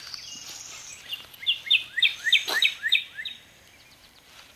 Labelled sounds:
Northern Cardinal (Cardinalis cardinalis)
- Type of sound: song
- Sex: male
- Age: adult
- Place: Miami Township (near Cleves), Hamilton County, Ohio, United States
- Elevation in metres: 240
- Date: 2021-04-26 09:18
- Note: Bird only sang one phrase during recording session (original session terminated at 33 seconds after no further vocalizations)